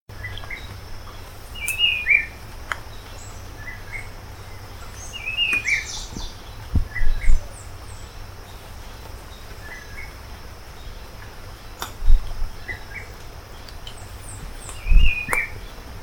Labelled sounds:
White-breasted Wood Wren (Henicorhina leucosticta)
- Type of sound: song
- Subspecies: costaricensis
- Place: Las Brisas Reserve, Costa Rica
- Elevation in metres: 900
- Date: 2022-04-11 10:30